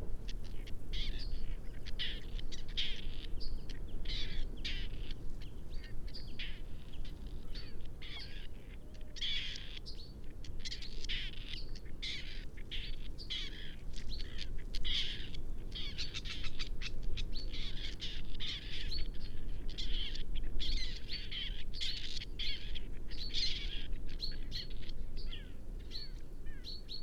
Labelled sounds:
Grey Partridge (Perdix perdix)